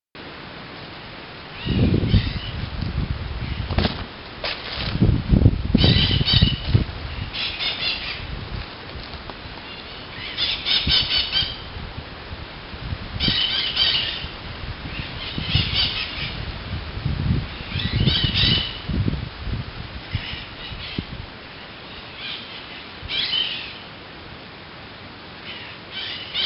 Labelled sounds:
Scarlet-fronted Parakeet (Psittacara wagleri)
- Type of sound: song
- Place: Capital Bruzual, Bruzual, Yaracuy, Venezuela
- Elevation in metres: 850
- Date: 2019-02-10 15:30
- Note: Bosque nublado, época de sequía